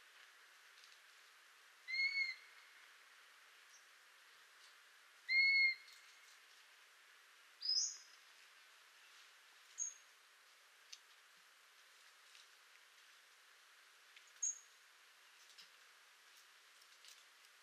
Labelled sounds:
Dusky-capped Flycatcher (Myiarchus tuberculifer)
- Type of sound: call